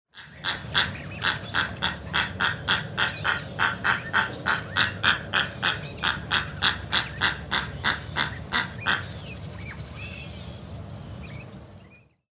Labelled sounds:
Little Blue Heron (Egretta caerulea)
- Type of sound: call
- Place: River Lakes Conservation Area near Viera, Brevard Co, Florida, United States
- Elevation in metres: 0
- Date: 2016-10-19 08:10
- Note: it had just landed after flying away from me as I walked by